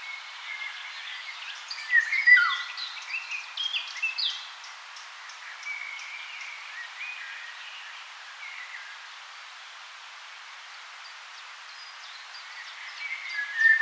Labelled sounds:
Eurasian Golden Oriole (Oriolus oriolus)